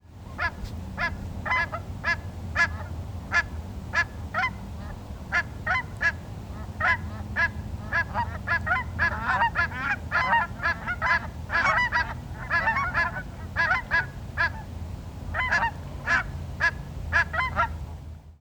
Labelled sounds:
Cackling Goose (Branta hutchinsii)
- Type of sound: call
- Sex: female, male
- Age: adult
- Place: Lagerman Reservoir, Boulder Cty, Colorado, United States
- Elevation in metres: 1600
- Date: 2023-11-09 11:24
- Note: About 350 Cackling Geese were resting on the water with several individuals vocalizing